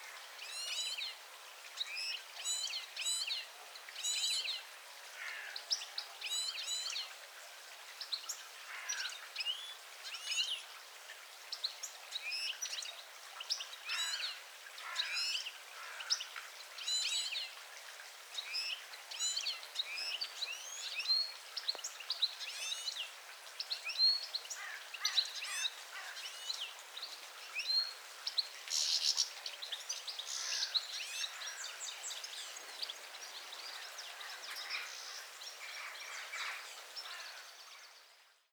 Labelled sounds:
European Goldfinch (Carduelis carduelis)
- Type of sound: call, flight call, song
- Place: Underhill Farm, Peak National Park, Staffordshire, England, United Kingdom
- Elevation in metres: 340
- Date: 2018-04-14 11:00